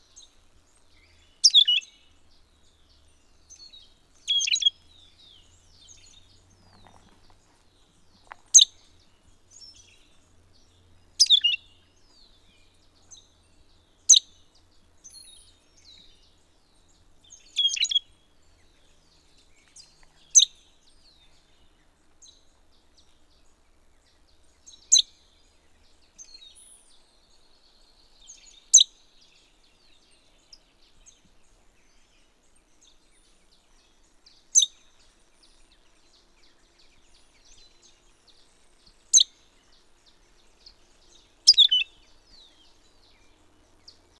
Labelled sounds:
Large-footed Finch (Pezopetes capitalis)
- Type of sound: song